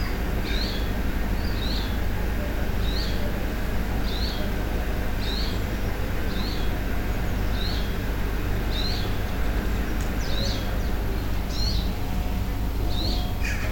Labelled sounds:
Rock Sparrow (Petronia petronia)
- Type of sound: song
- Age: adult
- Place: Toro, Provincia di Campobasso, Molise, Italy
- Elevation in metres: 550
- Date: 2023-04-12 19:00